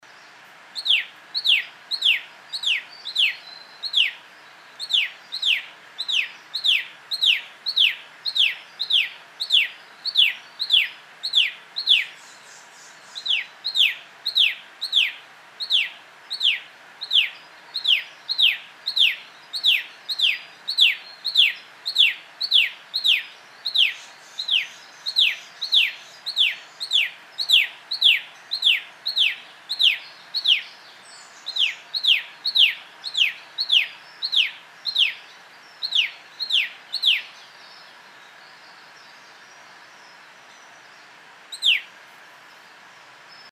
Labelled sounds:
Temminck's Babbler (Pellorneum pyrrogenys)
- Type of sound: song
- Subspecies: canicapillus
- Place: Mount Kinabalu, Sabah, Borneo, Malaysia
- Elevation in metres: 3600
- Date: 2008-07-04